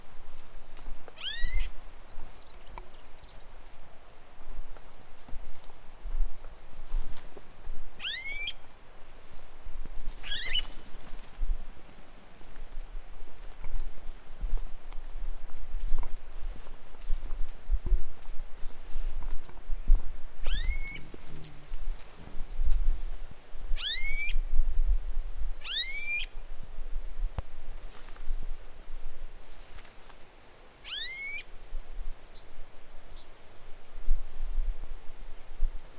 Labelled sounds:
Smooth-billed Ani (Crotophaga ani)
- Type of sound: call
- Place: Itaoca, Alagoa, Minas Gerais, Brazil
- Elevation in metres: 1200
- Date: 2015-06-24 10:30